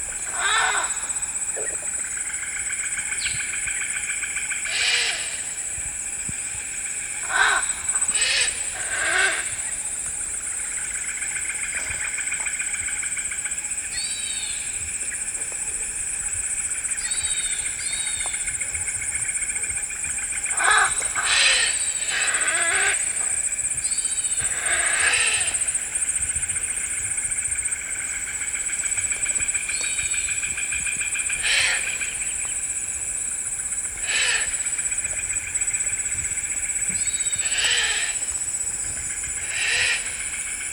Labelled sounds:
Black Hornbill (Anthracoceros malayanus)
- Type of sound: call
- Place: Jalan Badas, Belait, Brunei
- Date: 2021-05-24 18:28
- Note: A pair (male and female) calling from the same tree. Both birds were clearly calling but I was unable to assign the calls to the individuals. Acknowledgements: I took this sound recording during a fieldwork as a member of the Avian Evolution Lab from the National University of Singapore. Also thanks to Laura and Ulmar for coordinating the fieldwork